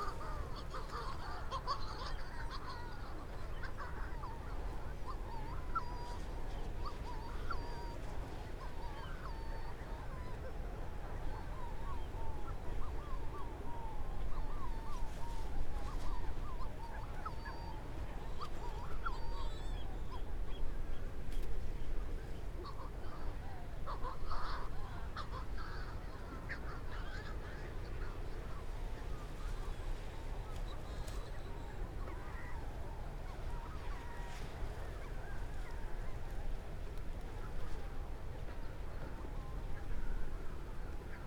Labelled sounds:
Manx Shearwater (Puffinus puffinus)